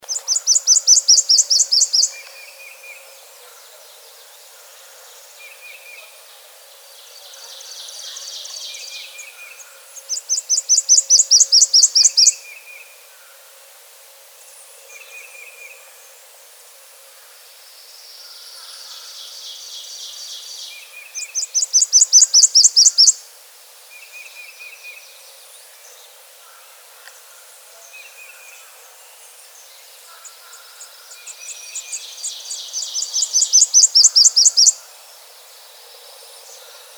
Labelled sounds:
Prothonotary Warbler (Protonotaria citrea)
- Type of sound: call
- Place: United States Shad Landing St Pk, Worcester, Maryland, United States
- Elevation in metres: 0
- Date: 1995-04-30